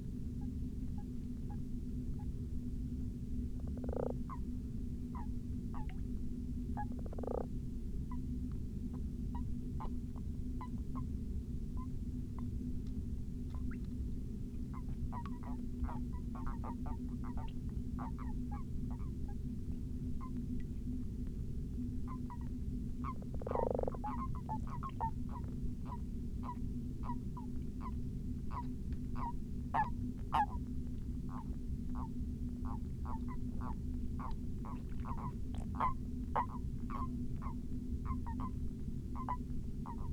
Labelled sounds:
Common Toad (Bufo bufo)
- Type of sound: advertisement call